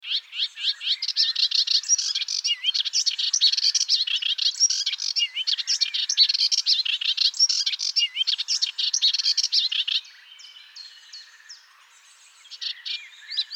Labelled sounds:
Melodious Warbler (Hippolais polyglotta)
- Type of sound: song
- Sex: male
- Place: Fontaine-Française, Côte-d'Or, Bourgogne Franche-Comté, France
- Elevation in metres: 220
- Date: 2018-06-03 06:30